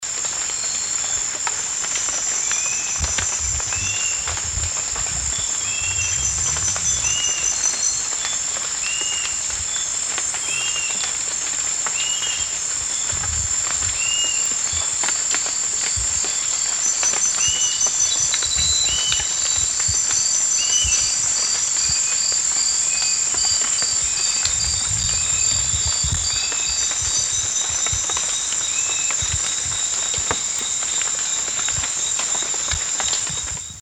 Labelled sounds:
Brown Nunlet (Nonnula brunnea)
- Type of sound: song
- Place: Orellana: 'Maxus' road km 37 (27 km SSE Pompeya), Ecuador
- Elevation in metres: 250
- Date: 1994-10-29 17:35